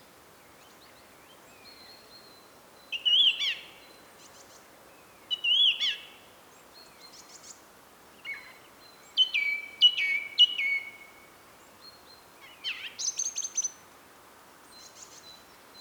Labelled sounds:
Song Thrush (Turdus philomelos)
- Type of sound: song